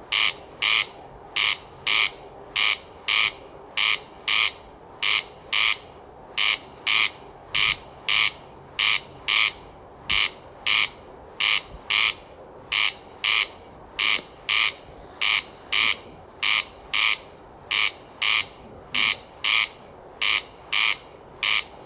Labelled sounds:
Corn Crake (Crex crex)
- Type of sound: song